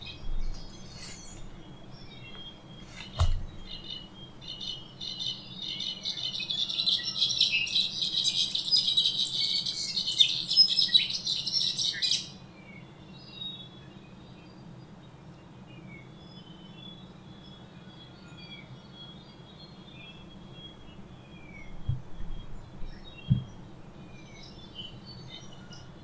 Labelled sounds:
Brown-backed Solitaire (Myadestes occidentalis)
- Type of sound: song
- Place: El Mirador, Acajete, Veracruz, Mexico
- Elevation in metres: 2200
- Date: 2022-05-29 11:00